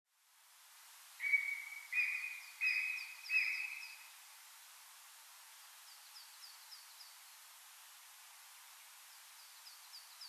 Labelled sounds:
Lesser Spotted Eagle (Clanga pomarina)
- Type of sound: call
- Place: Madonas novads, Vidzeme, Latvia
- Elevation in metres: 100
- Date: 2017-04-24 12:05
- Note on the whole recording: In nesting area. Recorded from webcam Lesser spotted eagle (Mazais erglis) 2 Madonas novads, Vidzeme, Latvia